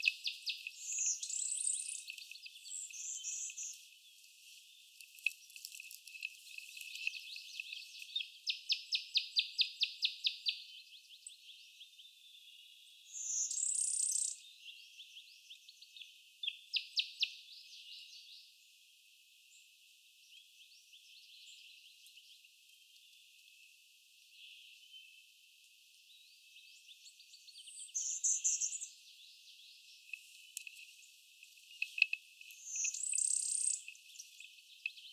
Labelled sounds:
Golden-winged Warbler (Vermivora chrysoptera)
- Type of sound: song
- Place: Prairie Oaks Metro Park, United States
- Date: 2011-05-09 11:16
- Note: Alternate song, visually confirmed as a full gwwa (filtered noise)